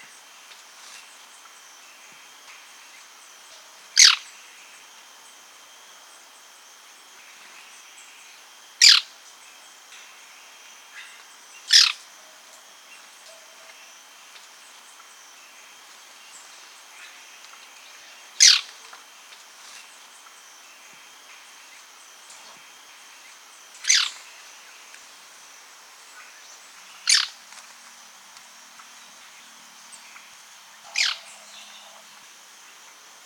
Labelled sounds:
White-bearded Manakin (Manacus manacus)
- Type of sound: call